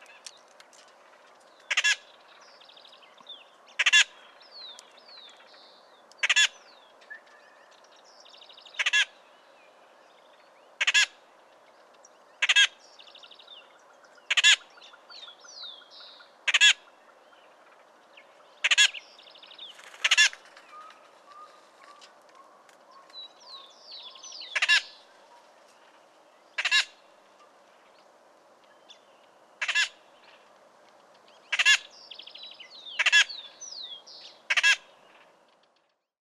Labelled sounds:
Austral Blackbird (Curaeus curaeus)
- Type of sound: call